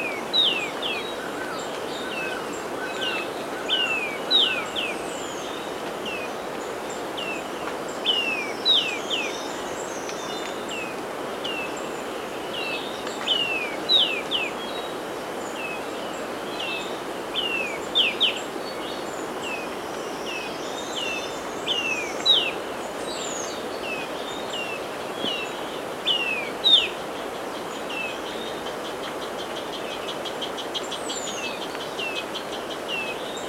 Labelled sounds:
Golden-faced Tyrannulet (Zimmerius chrysops)
- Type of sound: dawn song